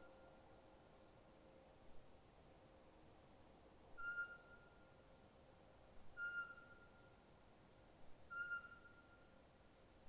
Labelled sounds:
Eurasian Pygmy Owl (Glaucidium passerinum)
- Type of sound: song